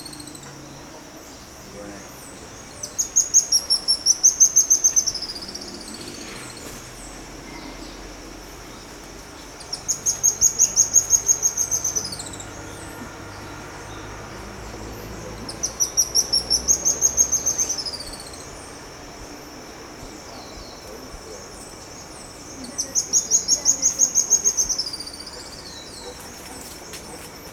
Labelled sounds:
Ash-browed Spinetail (Cranioleuca curtata)
- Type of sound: song